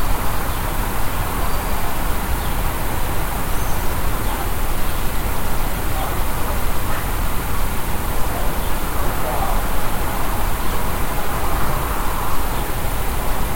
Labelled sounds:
Common Swift (Apus apus)
- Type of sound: song